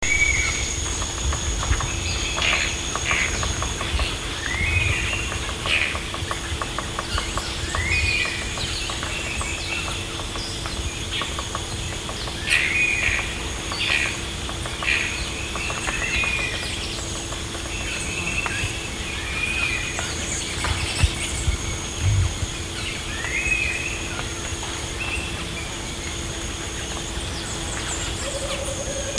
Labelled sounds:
Red-headed Barbet (Eubucco bourcierii)
- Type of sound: call
- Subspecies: aequatorialis
- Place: La Perla, 2km S La Concordia, Pichincha, Ecuador
- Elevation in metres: 400
- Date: 2000-09-30 11:45
- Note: snorting call